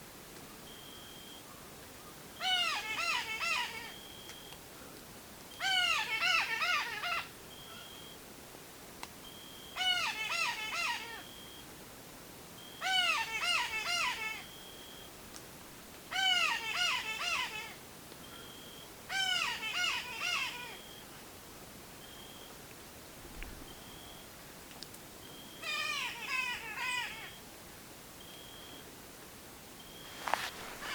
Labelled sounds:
White-capped Parrot (Pionus seniloides)
- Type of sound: song